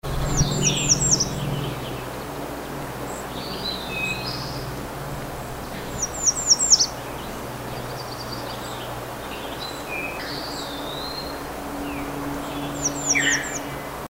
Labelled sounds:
American Redstart (Setophaga ruticilla)
- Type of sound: song
- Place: Roan Mountain State Park, Pisgah National Forest, Tennessee, United States
- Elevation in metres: 900
- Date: 2013-05-27 13:00